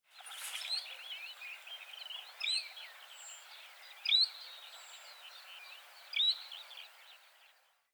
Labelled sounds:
Great Grey Shrike (Lanius excubitor)
- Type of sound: flight call
- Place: Gmina Wiśniewo (near Głużek), Mława County, Masovian Voivodeship, Poland
- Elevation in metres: 120
- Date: 2014-05-01 08:00
- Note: Habitat: vast meadows